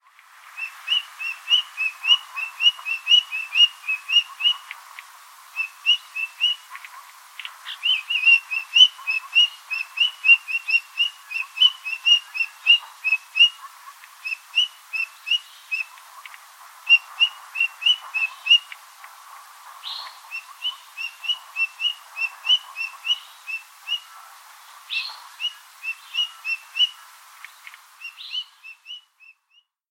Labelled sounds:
White-starred Robin (Pogonocichla stellata)
- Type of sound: song
- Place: Near Port Alfred, Eastern Cape, South Africa
- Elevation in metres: 90
- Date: 2017-05-18 07:37
- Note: Bird calling from within the bush near a forest stream